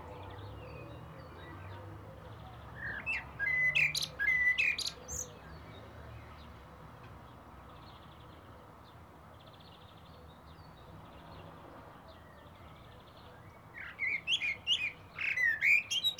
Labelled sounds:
Common Blackbird (Turdus merula)